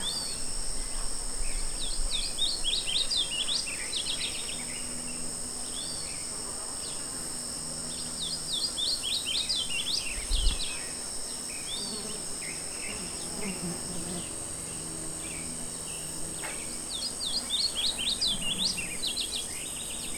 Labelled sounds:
Southern Yellowthroat (Geothlypis velata)
- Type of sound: song
- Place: Parque Nacional Iguazú: Ruta 101, Argentina
- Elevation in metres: 220
- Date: 2022-12-09 10:33
- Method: in the hand
- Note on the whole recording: Singing in the wetland near the Pupy Somay Observatory